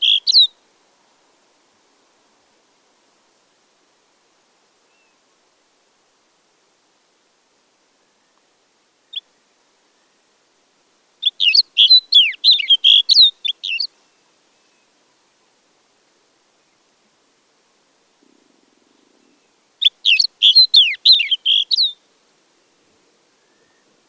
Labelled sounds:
Snow Bunting (Plectrophenax nivalis)
- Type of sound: song